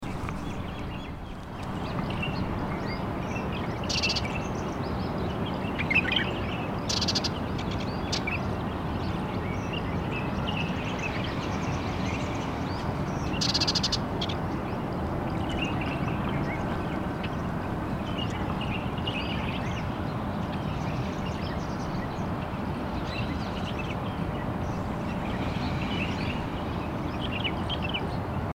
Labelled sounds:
Lesser Whitethroat (Curruca curruca)
- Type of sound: call
- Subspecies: halimodendri
- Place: Mushrif Park (near Dubai), Dubai, United Arab Emirates
- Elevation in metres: 40
- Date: 2021-11-11 09:00